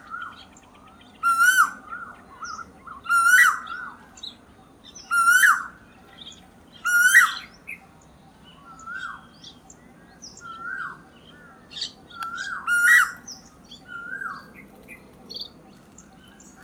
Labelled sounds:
Asian Koel (Eudynamys scolopaceus)
- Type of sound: song
- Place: Yan Nawa (near Bangkok), Sathon, Krung Thep Maha Nakhon, Thailand
- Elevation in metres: 0
- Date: 2023-11-12 08:06